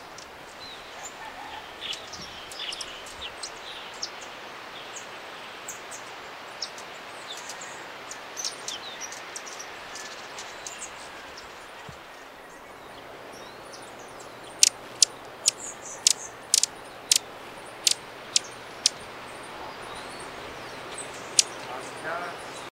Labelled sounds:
Lesser Violetear (Colibri cyanotus)
- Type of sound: song